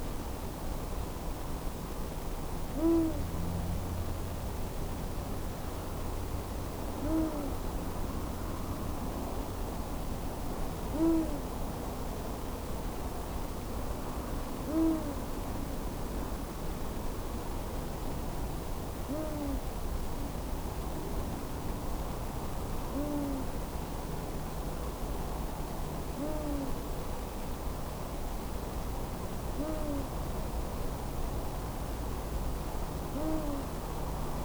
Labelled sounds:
Long-eared Owl (Asio otus)
- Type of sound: song